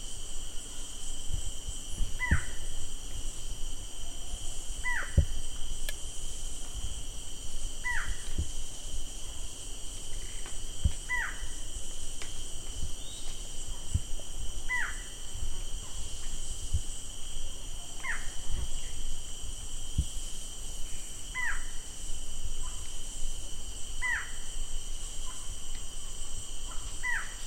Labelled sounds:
Grey Antbird (Cercomacra cinerascens)
- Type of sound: alarm call, song
- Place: Cerro Capricho, San José Del Guaviare, Guaviare, Colombia
- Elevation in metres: 260
- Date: 2016-10-19 16:00
- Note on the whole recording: A couple of individuals inside of secondary forest (Cerro Capricho), however the second start to song finishing off the sound record